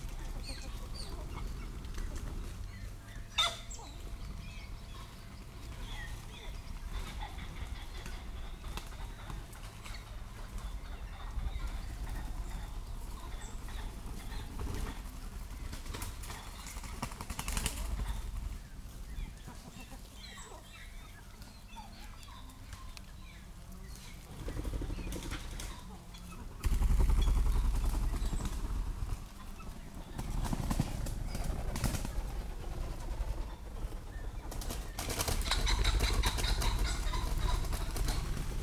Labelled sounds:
Common Pheasant (Phasianus colchicus)